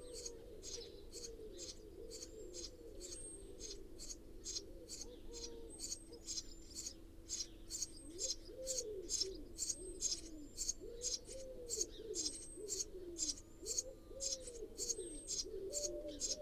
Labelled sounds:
Eurasian Tree Sparrow (Passer montanus)